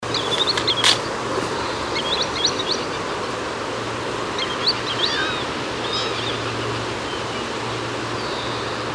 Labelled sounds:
Green Sandpiper (Tringa ochropus)
- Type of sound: call, flight call
- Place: Chamagne, Vosges, Grand Est, France
- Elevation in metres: 260
- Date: 2020-07-26 11:00